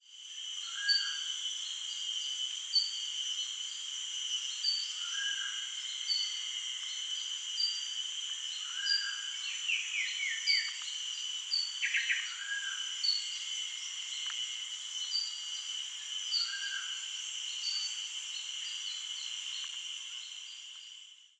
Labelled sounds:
Sakhalin Leaf Warbler (Phylloscopus borealoides)
- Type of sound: call
- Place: Sg Buloh Wetland Reserve (near Singapore), Singapore
- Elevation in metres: 1
- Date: 2021-02-09 12:30